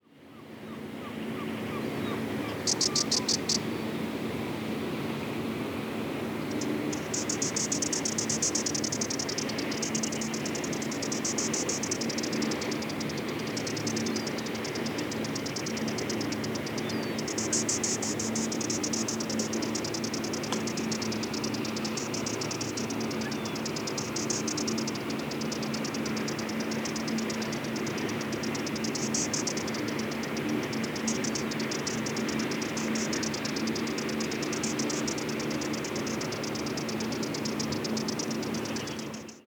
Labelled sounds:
Sardinian Warbler (Curruca melanocephala)
- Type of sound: alarm call, call
- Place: Salinas da Ribeira do Almargem, Tavira, Faro, Portugal
- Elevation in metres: 0
- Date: 2021-09-01 09:28